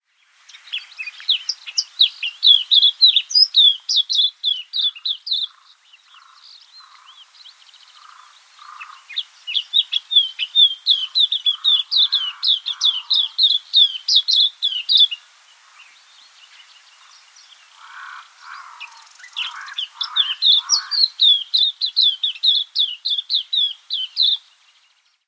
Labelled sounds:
Cape White-eye (Zosterops virens)
- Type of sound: song
- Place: Port Alfred, Western District, Eastern Cape, South Africa
- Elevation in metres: 0
- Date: 2017-11-28 07:39